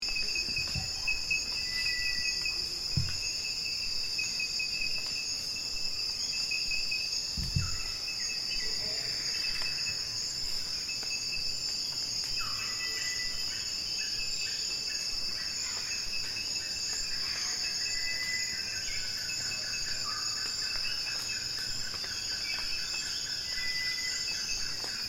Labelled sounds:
Brown Illadopsis (Illadopsis fulvescens)
- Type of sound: song
- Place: Lobeke National park, Gran Savanna camp, Cameroon
- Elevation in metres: 400
- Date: 2019-03-14 15:00